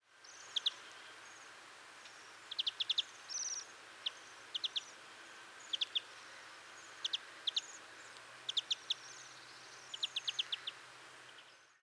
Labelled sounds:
European Greenfinch (Chloris chloris)
- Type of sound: flight call
- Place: Tartu, Tartu City, Tartu maakond, Estonia
- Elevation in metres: 70
- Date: 2022-11-14 10:00